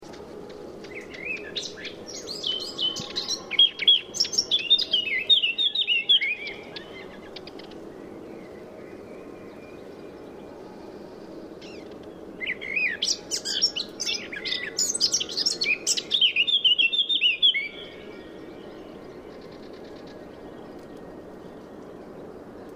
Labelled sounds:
Eurasian Blackcap (Sylvia atricapilla)
- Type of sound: song
- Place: Can Estruc, Esparreguera, Catalunya, Spain
- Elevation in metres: 200
- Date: 2011-04-26 10:32